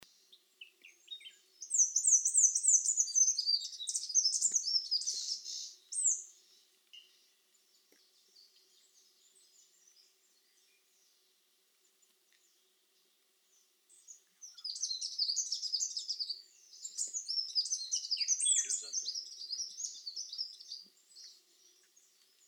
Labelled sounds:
Crimson-backed Sunbird (Leptocoma minima)
- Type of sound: song
- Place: Gudi, Salcet, India
- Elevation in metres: 10
- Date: 2020-10-15 08:30